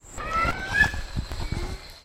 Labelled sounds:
Guianan Toucanet (Selenidera piperivora)
- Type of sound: call
- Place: Rio Grande forest reserve, Bolívar, Venezuela
- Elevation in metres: 160
- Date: 2015-02-05 17:00